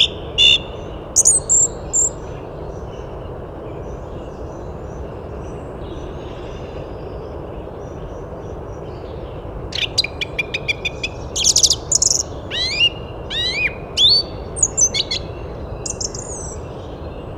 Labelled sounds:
Song Thrush (Turdus philomelos)